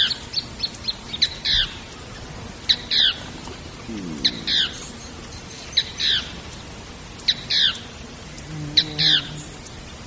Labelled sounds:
White-browed Tapaculo (Scytalopus superciliaris)
- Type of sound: song